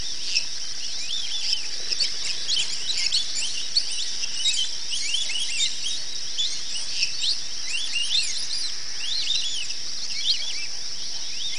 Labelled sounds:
White-faced Whistling Duck (Dendrocygna viduata)
- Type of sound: song
- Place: Salete, Santa Catarina, Brazil
- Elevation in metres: 400
- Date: 2011-02-20 22:07